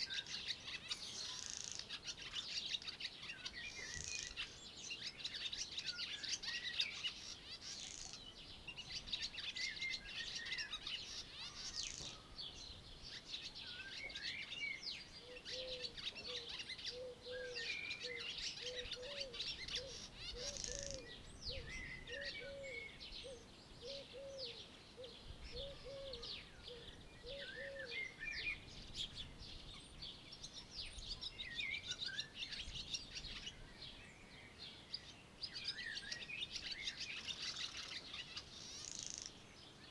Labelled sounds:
Barn Swallow (Hirundo rustica)
- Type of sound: song